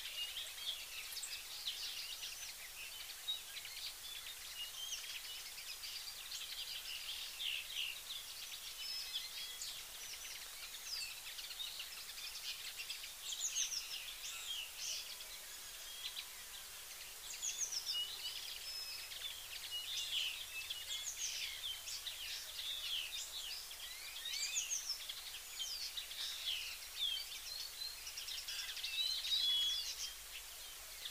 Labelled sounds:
Common Linnet (Linaria cannabina)